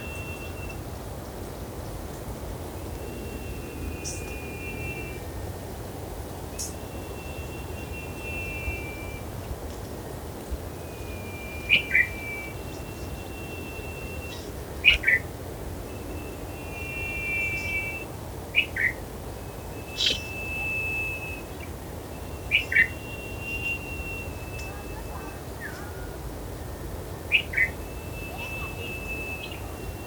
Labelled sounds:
Common Iora (Aegithina tiphia)